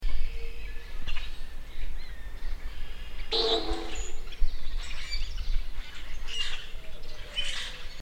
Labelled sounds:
Common Nighthawk (Chordeiles minor)
- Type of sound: wing whirr
- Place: Two Buttes Reservoir SWA, Baca County, Colorado, United States
- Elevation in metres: 1300
- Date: 2013-05-19 20:10